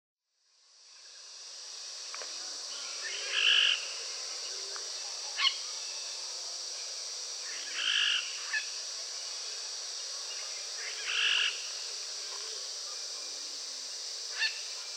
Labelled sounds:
Long-tailed Parakeet (Psittacula longicauda)
- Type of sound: call
- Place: Kalatang, South Andaman County, Andaman and Nicobar Islands, India
- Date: 2017-04-24 6:45